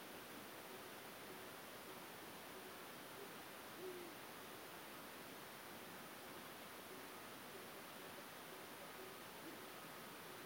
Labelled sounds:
Eurasian Eagle-Owl (Bubo bubo)
- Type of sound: song